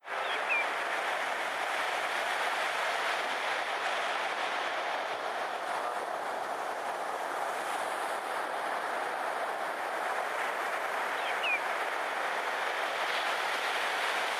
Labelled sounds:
Common Greenshank (Tringa nebularia)
- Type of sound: alarm call, flight call
- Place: Alappad, Kollam, Kerala, India
- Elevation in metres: 10
- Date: 2015-10-18 08:00